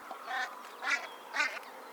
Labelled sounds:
Common Shelduck (Tadorna tadorna)
- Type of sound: flight call
- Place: Harelbeke, West Flanders, Flanders, Belgium
- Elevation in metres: 10
- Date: 2015-04-05 07:30